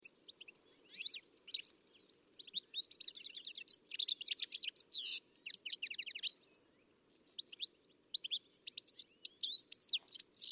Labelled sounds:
European Goldfinch (Carduelis carduelis)
- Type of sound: song
- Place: Navàs, El Bages, Catalunya, Spain
- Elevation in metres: 550
- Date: 2021-03-21 09:30